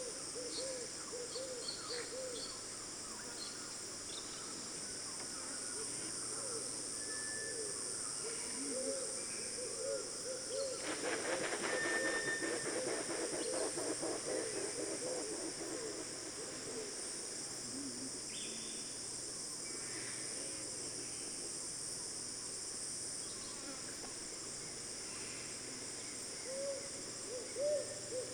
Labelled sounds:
Claret-breasted Fruit Dove (Ptilinopus viridis)
- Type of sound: song